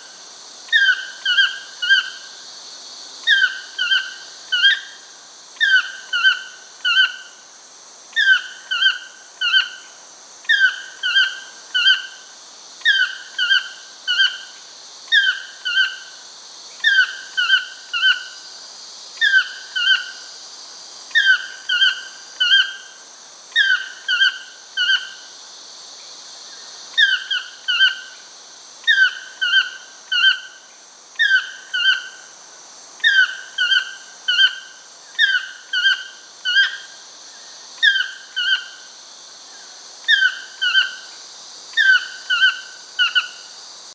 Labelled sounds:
Yellow-throated Toucan (Ramphastos ambiguus)
- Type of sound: song